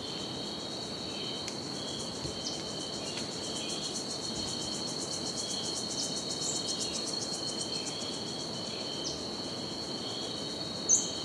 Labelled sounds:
Bronzy Inca (Coeligena coeligena)
- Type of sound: call